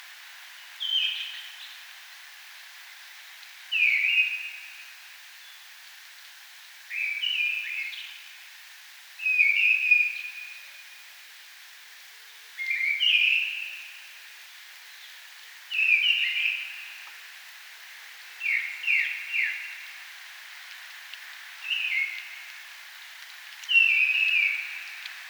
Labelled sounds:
Mistle Thrush (Turdus viscivorus)
- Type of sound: song
- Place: Quinçay, Vienne, Nouvelle-Aquitaine, France
- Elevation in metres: 140
- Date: 2020-03-10 08:00